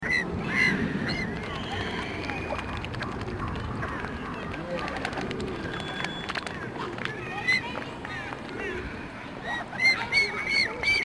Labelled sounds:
Mute Swan (Cygnus olor)
- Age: juvenile
- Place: Great Britain (near Harringay), Greater London, England, United Kingdom
- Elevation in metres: 50
- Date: 2019-07-13 14:00
- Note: Large cygnets feeding and calling on the lake